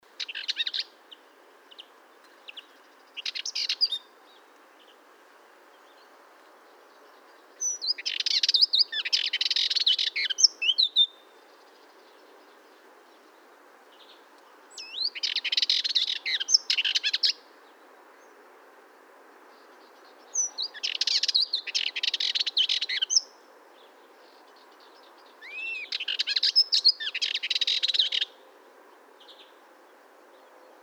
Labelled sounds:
Sardinian Warbler (Curruca melanocephala)
- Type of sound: song
- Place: Plans de la Vinya nova, Collbató, Catalunya, Spain
- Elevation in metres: 440
- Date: 2013-07-22 08:21